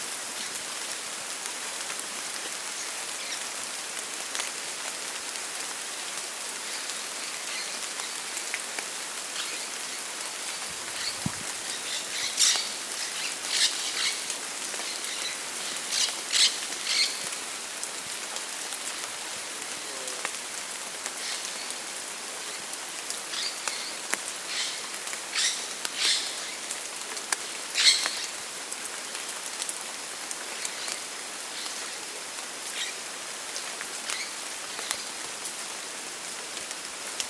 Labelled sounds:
Red-billed Parrot (Pionus sordidus)